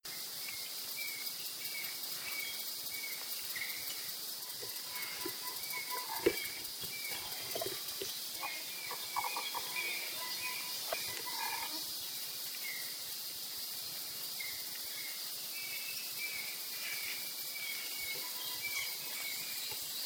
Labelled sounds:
Sclater's Antwren (Myrmotherula sclateri)
- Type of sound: song
- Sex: male
- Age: adult
- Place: Sinop, Mato Grosso, Estrada Clotilde, Brazil
- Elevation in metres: 380
- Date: 2022-09-17 10:46
- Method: in the hand